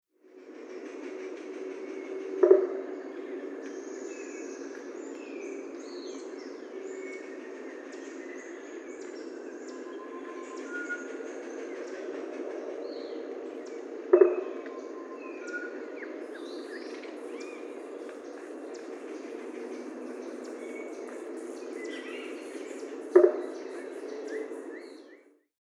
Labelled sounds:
Pale-billed Woodpecker (Campephilus guatemalensis)
- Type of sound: drum
- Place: Carara NP area, Puntarenas, Costa Rica
- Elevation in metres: 10
- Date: 2010-03-23 07:30